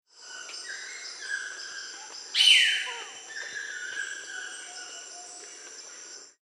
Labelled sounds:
Rufous Piha (Lipaugus unirufus)
- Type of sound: call
- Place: Esquinas lodge, Piedras Blancas NP, Puntarenas, Costa Rica
- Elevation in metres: 100
- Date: 2010-03-21 07:40
- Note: (Background: Chestnut-mandibled Toucan)